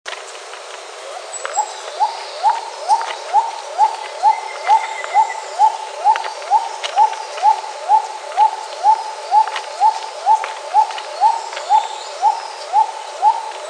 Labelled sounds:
Little Cuckoo-Dove (Macropygia ruficeps)
- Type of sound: song
- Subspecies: nana
- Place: Sumatra, Gunung Kerinci, Indonesia
- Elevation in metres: 1850
- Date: 2018-07-06 14:30